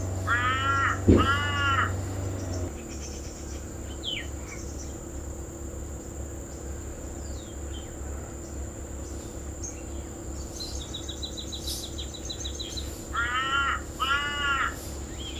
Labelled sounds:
Large-billed Crow (Corvus macrorhynchos)
- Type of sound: call
- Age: adult
- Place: Kranji Marshes, Singapore
- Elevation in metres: 10
- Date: 2021-06-19 11:20